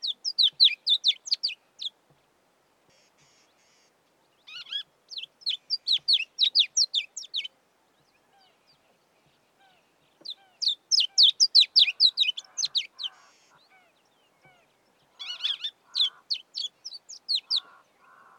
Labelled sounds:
Cape Bunting (Emberiza capensis)
- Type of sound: song